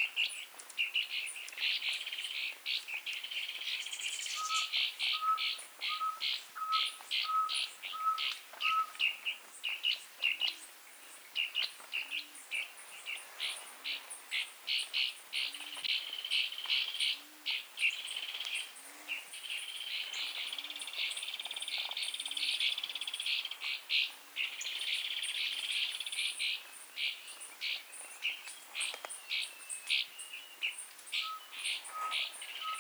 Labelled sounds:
Yungas Pygmy Owl (Glaucidium bolivianum)
- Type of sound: song